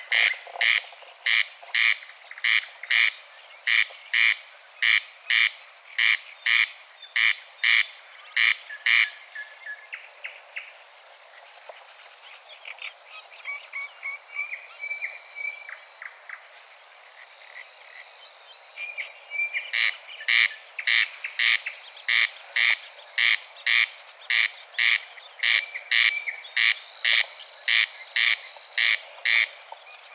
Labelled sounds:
Corn Crake (Crex crex)
- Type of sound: song
- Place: Nemunas Delta area, Lithuania
- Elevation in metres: 0
- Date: 2015-05-19 22:10